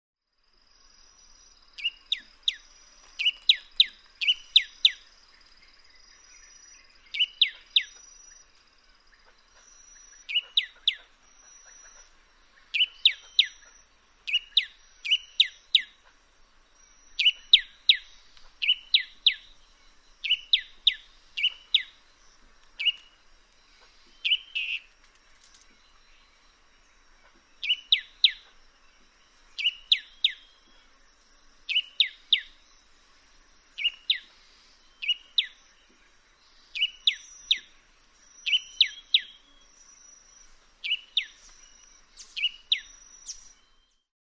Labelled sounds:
Black-and-white Shrike-flycatcher (Bias musicus)
- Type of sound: call
- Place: Kibale National Park, Western Region, Uganda
- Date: 2022-06-20 10:00